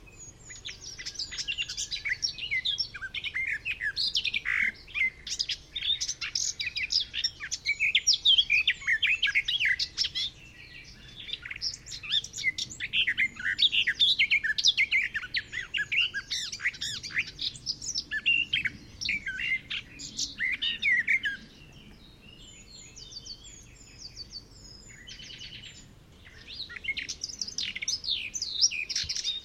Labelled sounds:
Garden Warbler (Sylvia borin)
- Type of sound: song
- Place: Marais de Vittoncourt, France
- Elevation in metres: 220
- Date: 2013-05-01 12:00